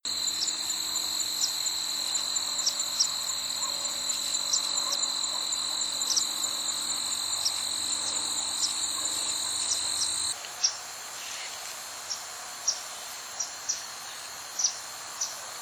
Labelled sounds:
Swamp Sparrow (Melospiza georgiana)
- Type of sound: call
- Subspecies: georgiana
- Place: Croton Point Park, Croton-on-Hudson, Westchester County, New York, United States
- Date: 2011-10-09 17:00
- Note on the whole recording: Not sure if this species is a regular migrant here, seems like strange habitat. We came to this location twice and both times we heard (and sometimes saw) numbers of these birds. This recording was made from two different segments captured during the second visit. Most of the birds were hiding in reeds, weeds, and/or bushes. The few glimpses we caught were not really identifiable as Swamp Sparrow, and I thought they were not red enough (fall plumage) but the call seems to match